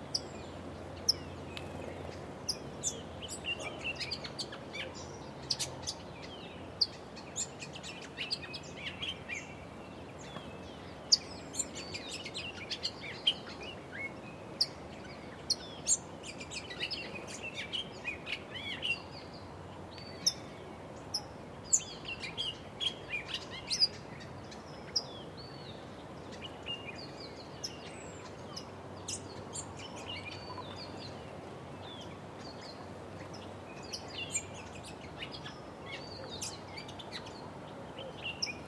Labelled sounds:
Amethyst Sunbird (Chalcomitra amethystina)
- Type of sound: song